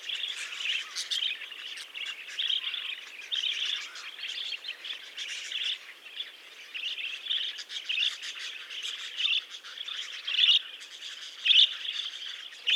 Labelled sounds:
Budgerigar (Melopsittacus undulatus)
- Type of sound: call